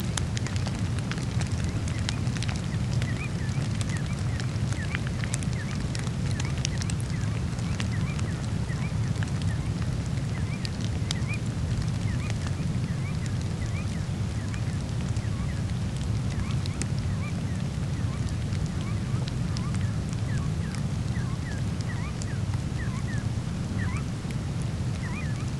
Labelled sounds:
Red Knot (Calidris canutus)
- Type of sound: nocturnal flight call
- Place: Tory Island, County Donegal, County Donegal, Ireland
- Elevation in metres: 10
- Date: 2021-09-08 03:00